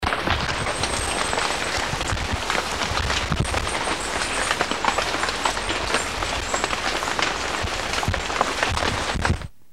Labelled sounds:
Pearled Treerunner (Margarornis squamiger)
- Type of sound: call
- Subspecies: perlatus
- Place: Entre La Romelia y El Planchon (PNN Munchique), Charguayaco, Vereda La Romelia, Mpio El Tambo, Cauca, Colombia
- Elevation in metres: 2300
- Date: 2000-09-27 16:47